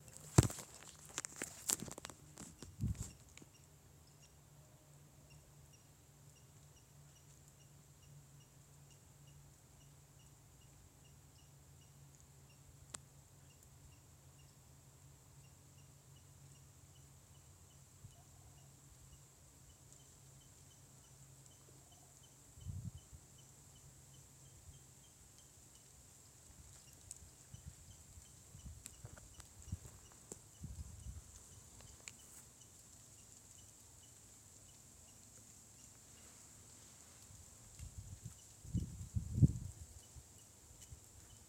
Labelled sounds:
Water Rail (Rallus aquaticus)
- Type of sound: alarm call, call
- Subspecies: aquaticus
- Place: Gmina Zator (near Podolsze), Oświęcim County, Lesser Poland Voivodeship, Poland
- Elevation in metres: 220
- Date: 2022-10-31 12:03